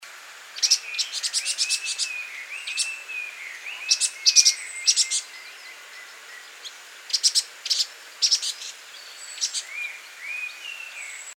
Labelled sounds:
Ashy-throated Parrotbill (Sinosuthora alphonsiana)
- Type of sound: call
- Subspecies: alphonsiana
- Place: Fuhu temple, Emei Shan, Sichuan, China
- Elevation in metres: 600
- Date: 2006-05-06 09:30